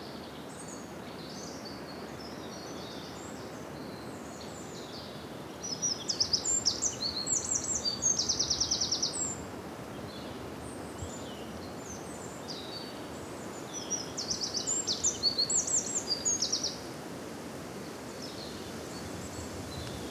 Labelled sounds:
Eurasian Wren (Troglodytes troglodytes)
- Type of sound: song